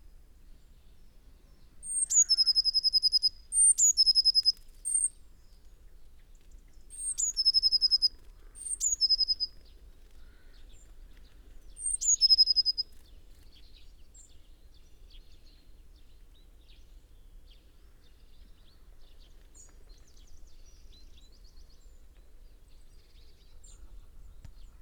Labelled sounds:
Eurasian Blue Tit (Cyanistes caeruleus)
- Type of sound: call